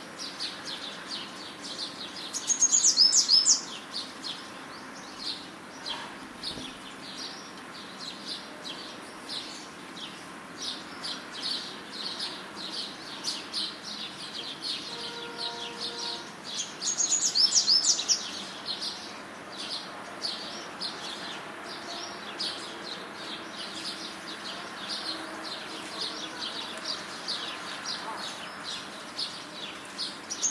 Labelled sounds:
Purple Sunbird (Cinnyris asiaticus)
- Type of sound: song